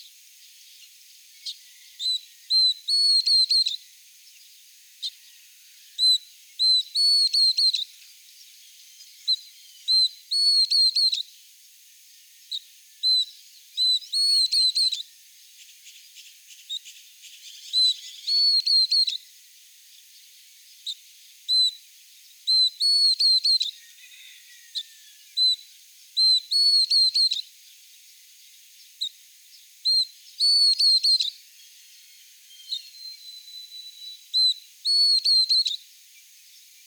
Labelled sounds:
Northern Beardless Tyrannulet (Camptostoma imberbe)
- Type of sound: song